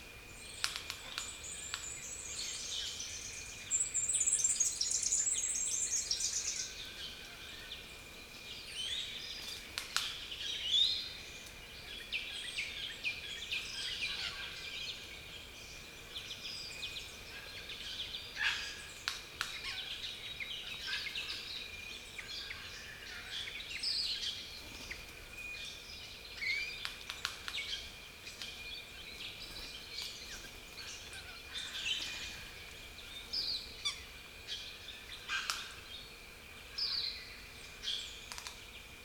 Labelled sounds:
Red Wattlebird (Anthochaera carunculata)
- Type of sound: call
- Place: Horsnell Gully, Adelaide Hills Council, South Australia, Australia
- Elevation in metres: 280
- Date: 2021-05-09 17:00
- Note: This unedited sample includes six consecutive instances of rhythmic Red Wattlebird 'beak snap' patterns